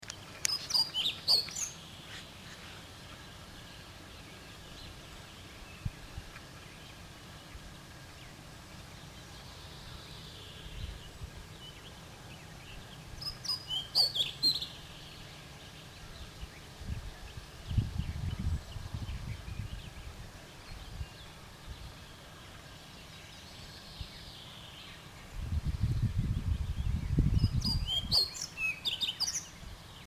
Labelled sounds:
European Pied Flycatcher (Ficedula hypoleuca)
- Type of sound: song
- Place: Leksand Municipality, Dalarnas län, Sweden
- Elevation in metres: 160
- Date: 2019-06-14 05:00
- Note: Singing from trees. 3 times heard in this recording, other birds in background